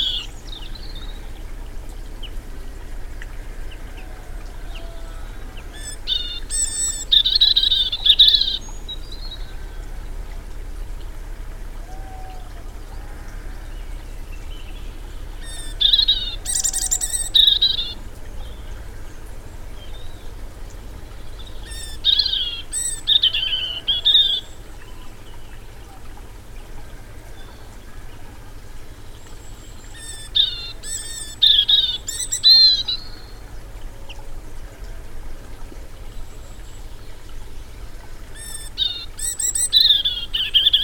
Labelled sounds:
European Robin (Erithacus rubecula)